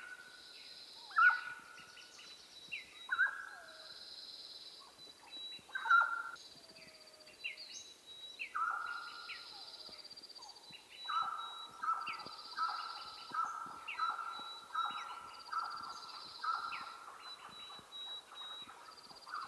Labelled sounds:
Mountain Quail (Oreortyx pictus)